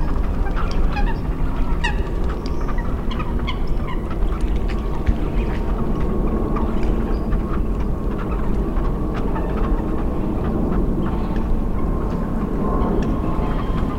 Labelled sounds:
Tufted Duck (Aythya fuligula)
- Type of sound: call